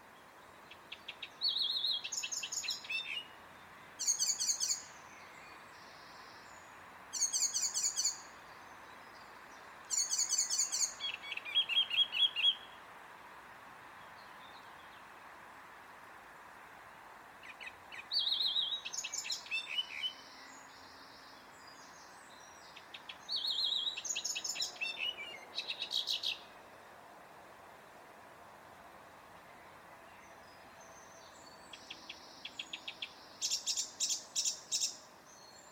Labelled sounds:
Icterine Warbler (Hippolais icterina)
- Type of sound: song